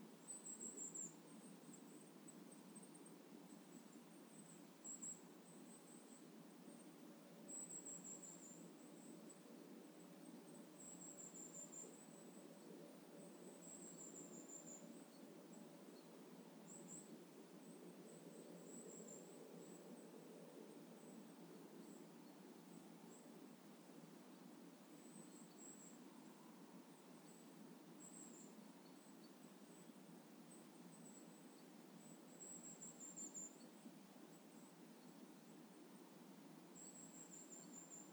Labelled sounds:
Goldcrest (Regulus regulus)
- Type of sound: call